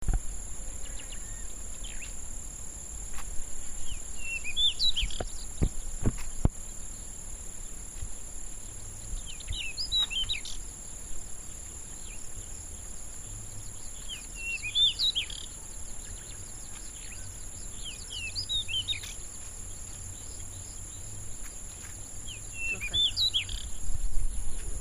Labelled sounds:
Pied Bush Chat (Saxicola caprata)
- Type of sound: song
- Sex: male
- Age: adult
- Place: Wakema (near Ka Ka Taik), Myaungmya, Ayeyarwady, Myanmar
- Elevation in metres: 0
- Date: 2023-02-15 17:00